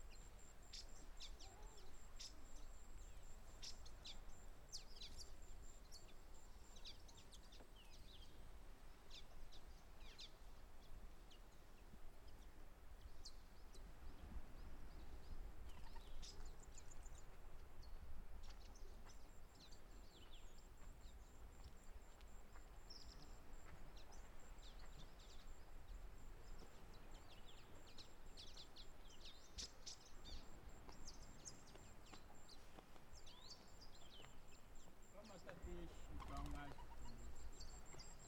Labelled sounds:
African Palm Swift (Cypsiurus parvus)
- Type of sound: call
- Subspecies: brachypterus
- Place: Praia das Conchas, Sao Tome
- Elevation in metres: 20
- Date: 2013-04-20 12:30
- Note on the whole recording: Large groups (10+) flying around at low elevation